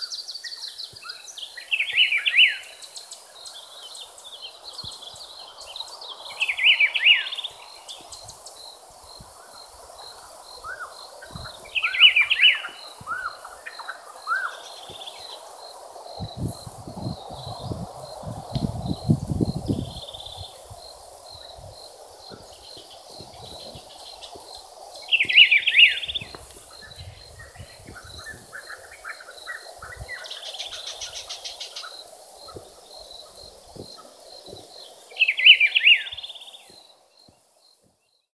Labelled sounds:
Rufous-browed Peppershrike (Cyclarhis gujanensis)
- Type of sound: song